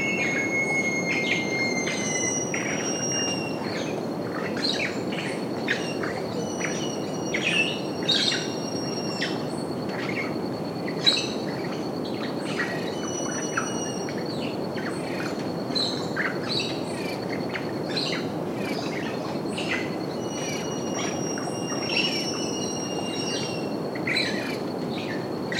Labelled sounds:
Red-bellied Grackle (Hypopyrrhus pyrohypogaster)